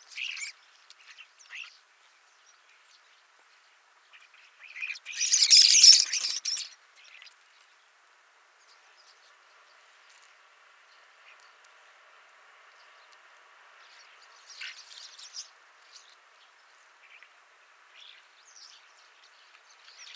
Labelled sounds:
Common Starling (Sturnus vulgaris)